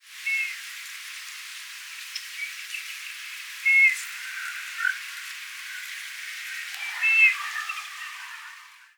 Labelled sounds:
Little Rush Warbler (Bradypterus baboecala)
- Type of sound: alarm call
- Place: JB Marks Local Municipality (near Potchefstroom), Southern DC, North West, South Africa
- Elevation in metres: 1300
- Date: 2019-08-10 15:30
- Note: In thick reed bed. Noise reduced but very windy between reeeds